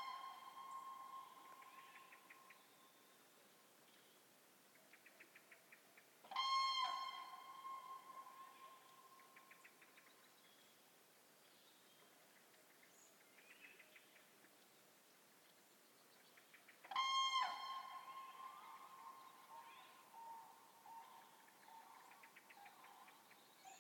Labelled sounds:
Common Crane (Grus grus)
- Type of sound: duet